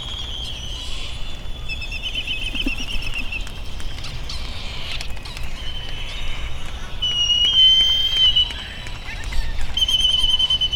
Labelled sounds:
Laysan Albatross (Phoebastria immutabilis)